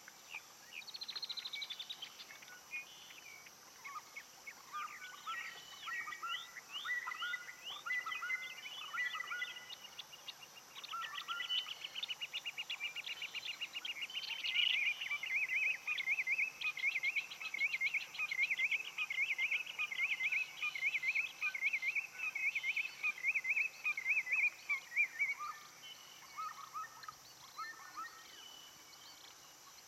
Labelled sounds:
Willet (Tringa semipalmata)
- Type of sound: call